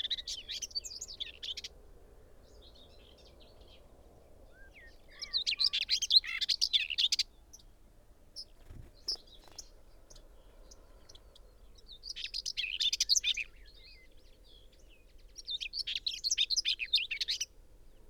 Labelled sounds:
Common Whitethroat (Curruca communis)
- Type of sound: song